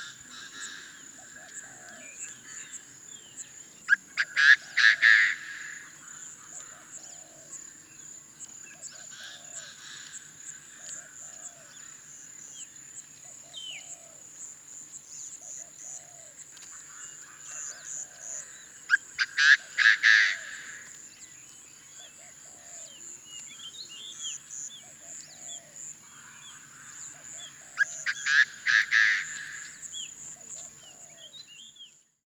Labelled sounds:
Chinese Francolin (Francolinus pintadeanus)
- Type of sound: song